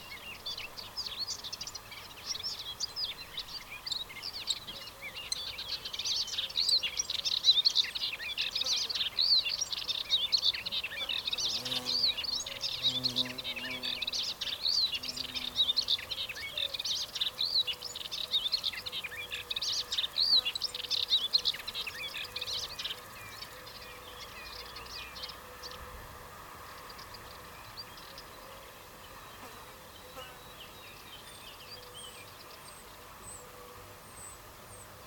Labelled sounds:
Melodious Warbler (Hippolais polyglotta)
- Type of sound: song